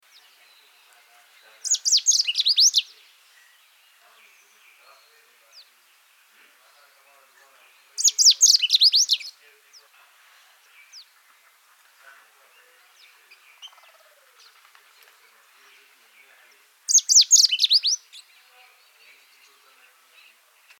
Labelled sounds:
White-bellied Canary (Crithagra dorsostriata)
- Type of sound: song
- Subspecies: dorsostriata
- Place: Ndutu Safari Lodge, Ngorongoro, Arusha Region, Tanzania
- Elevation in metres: 1600
- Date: 2017-11-03 07:15